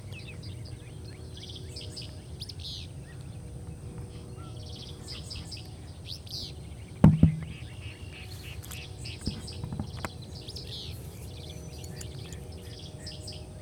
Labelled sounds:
Willow Flycatcher (Empidonax traillii)
- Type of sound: song
- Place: 4 (near Mansfield), Red River Parish, Louisiana. RRNWR, Cemetery general area, United States
- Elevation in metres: 50
- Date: 2013-05-18 08:30